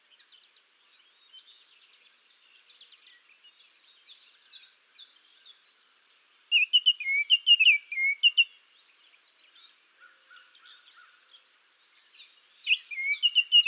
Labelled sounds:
Baltimore Oriole (Icterus galbula)
- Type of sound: song